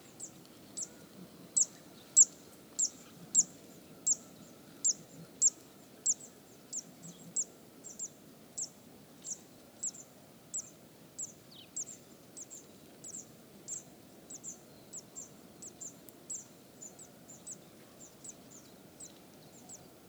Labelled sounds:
Zitting Cisticola (Cisticola juncidis)
- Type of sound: call
- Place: Baix Ebre (near Riumar), Tarragona, Catalunya, Spain
- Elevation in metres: 0
- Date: 2024-02-18 12:00